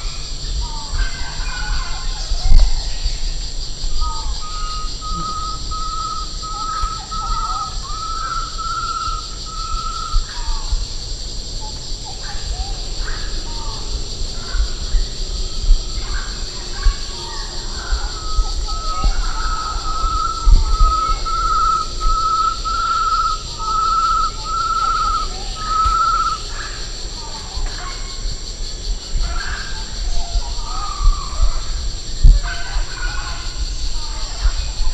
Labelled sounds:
Great Tinamou (Tinamus major)
- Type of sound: song